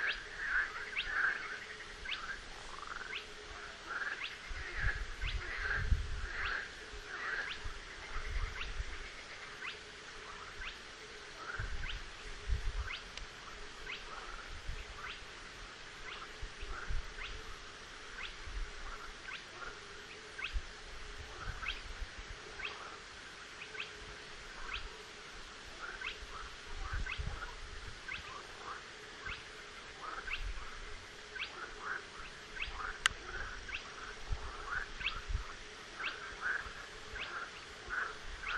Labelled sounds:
Spotted Crake (Porzana porzana)
- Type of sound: song